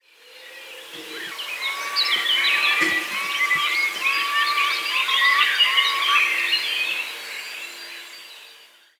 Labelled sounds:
Peregrine Falcon (Falco peregrinus)
- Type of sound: call
- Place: Avesa, Verona, Veneto, Italy
- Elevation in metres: 100
- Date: 2018-03-25 11:00